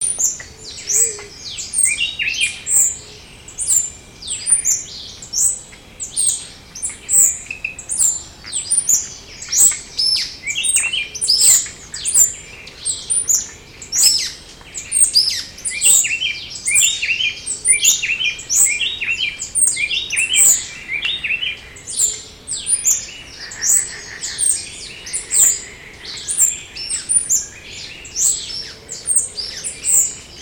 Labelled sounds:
Sierra Nevada Brushfinch (Arremon basilicus)
- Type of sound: song
- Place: San Lorenzo road, Santa Marta mountains, Magdalena, Colombia
- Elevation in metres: 2200
- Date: 2016-04-04 07:00